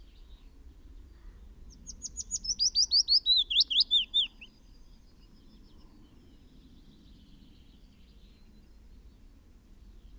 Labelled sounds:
Willow Warbler (Phylloscopus trochilus)
- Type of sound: song
- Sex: male
- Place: Ryedale District (near West Lutton), North Yorkshire, England, United Kingdom
- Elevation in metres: 100
- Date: 2015-06-22 07:02
- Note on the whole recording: Willow warbler song ... not filtered ... parabolic ... bird singing close to nest site